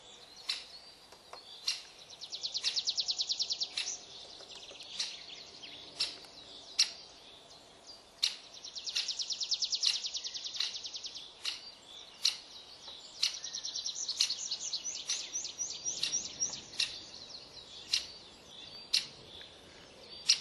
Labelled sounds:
Great Spotted Woodpecker (Dendrocopos major)
- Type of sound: call
- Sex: female
- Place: Črnuče District (near Ljubljana), Ljubljana, Slovenia
- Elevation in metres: 300
- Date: 2017-04-23 10:00